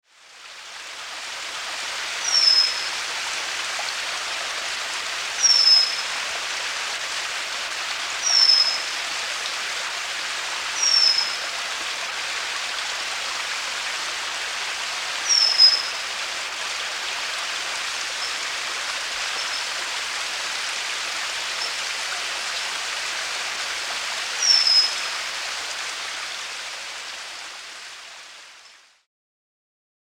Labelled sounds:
Bornean Forktail (Enicurus borneensis)
- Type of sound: call
- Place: Mount Kinabalu, Sabah, Borneo, Malaysia
- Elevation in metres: 1700